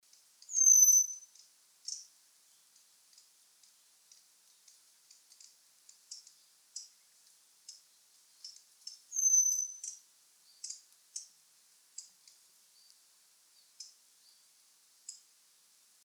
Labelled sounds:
Blue Whistling Thrush (Myophonus caeruleus)
- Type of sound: call
- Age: adult
- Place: Tianjing Mountain, Ruyuan, Shaoguan, Guangdong Province, China
- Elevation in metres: 550
- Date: 2009-12-05 08:00